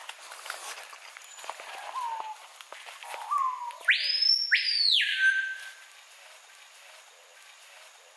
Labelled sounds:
Screaming Piha (Lipaugus vociferans)
- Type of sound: call
- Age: adult
- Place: Potaro-Siparuni, Guyana
- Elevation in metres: 70
- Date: 2020-01-22 08:55
- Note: Short call from a single individual perched high overhead